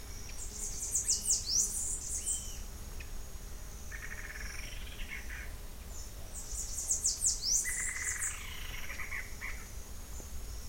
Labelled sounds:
Rusty-winged Antwren (Herpsilochmus frater)
- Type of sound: song
- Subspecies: frater
- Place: Viseu, Viseu, Pará, Brazil
- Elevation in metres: 50
- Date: 2014-12-09 07:00